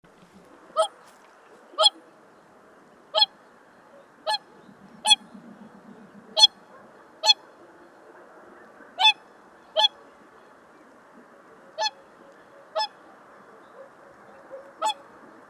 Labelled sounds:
Whooper Swan (Cygnus cygnus)
- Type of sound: alarm call
- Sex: male
- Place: Gmina Zatory (near Burlaki), pułtuski, mazowieckie, Poland
- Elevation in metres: 70
- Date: 2015-03-07 15:00